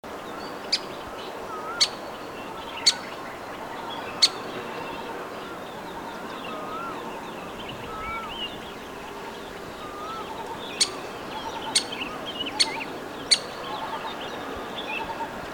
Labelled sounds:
Freckle-breasted Woodpecker (Dendrocopos analis)
- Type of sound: call
- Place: Tambon Song Khon, Amphoe Kaeng Khoi, Chang Wat Saraburi, Thailand
- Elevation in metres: 50
- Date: 2014-03-10 08:30
- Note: 3 birds in small tree, in open fields with scattered trees behind the temple complex